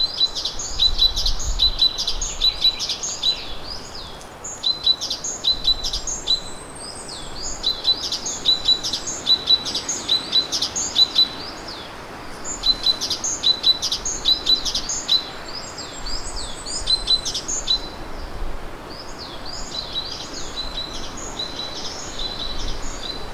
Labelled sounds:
Great Tit (Parus major)
- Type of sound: song